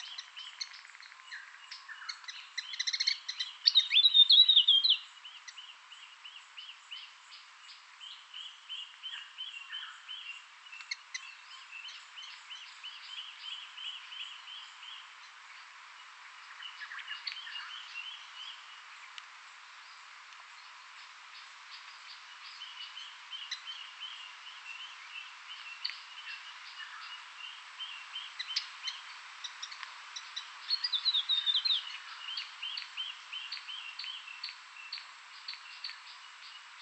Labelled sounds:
Little Yellow Flycatcher (Erythrocercus holochlorus)
- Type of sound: call, song
- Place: Arabuko-Sokoke Forest, Kenya
- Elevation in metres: 60
- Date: 2022-04-21 09:30
- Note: calls and song, the bird singing in the background (e.g. from 0:08) is probably Black-headed Apalis